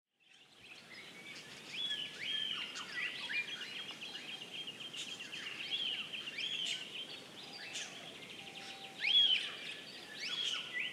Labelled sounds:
Cockatiel (Nymphicus hollandicus)
- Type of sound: call
- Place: Murrawombie, Bogan Shire Council, New South Wales, Australia
- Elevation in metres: 160
- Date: 2020-09-01 07:00